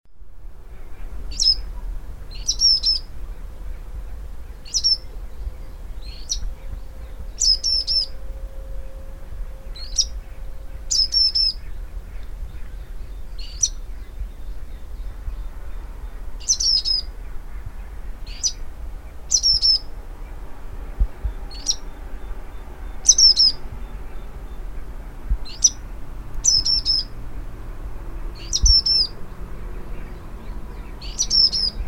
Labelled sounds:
Ochraceous-breasted Flycatcher (Nephelomyias ochraceiventris)
- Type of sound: dawn song
- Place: Pacoyan Property, Carpish Mountains, Peru
- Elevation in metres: 2750
- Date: 2009-10-25 5:40
- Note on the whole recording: After playback. Distant traffic noise